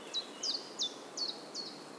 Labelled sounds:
Common Chiffchaff (Phylloscopus collybita)
- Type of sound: song
- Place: Verrone, Biella, Piedmont, Italy
- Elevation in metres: 260
- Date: 2014-03-12 08:00